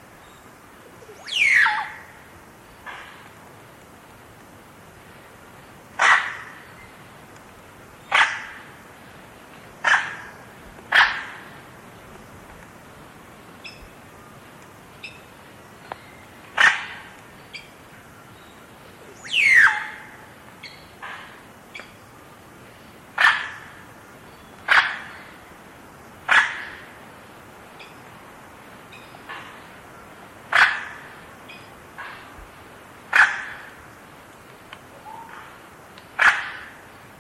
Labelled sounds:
Casqued Oropendola (Cacicus oseryi)